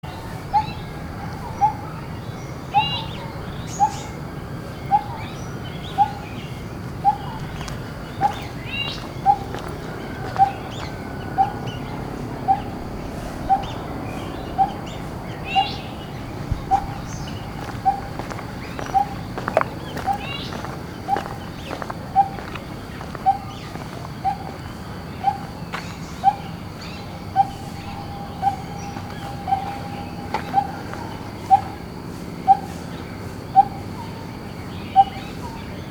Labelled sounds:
Coppersmith Barbet (Psilopogon haemacephalus)
- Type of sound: song
- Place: Lăk, Đắk Lắk, Vietnam
- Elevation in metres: 500
- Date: 2015-12-27 08:00